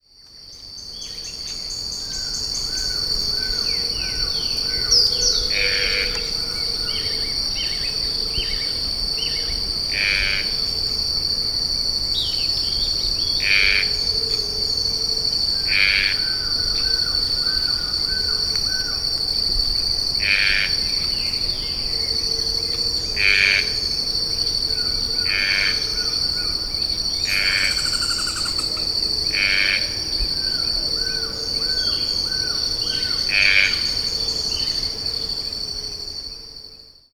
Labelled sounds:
Green-billed Toucan (Ramphastos dicolorus)
- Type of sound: song
- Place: Paraje María Soledad, Dpto Gral Belgrano, Misiones, Argentina
- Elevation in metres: 340
- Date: 2014-10-11 06:30